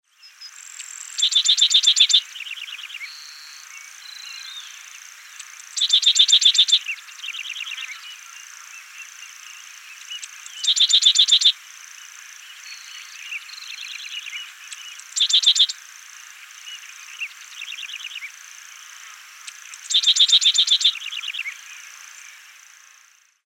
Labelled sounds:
Grass Wren (Cistothorus platensis)
- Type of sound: song
- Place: Paraguay Sudameris, Itapua, Paraguay
- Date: 2001-11-15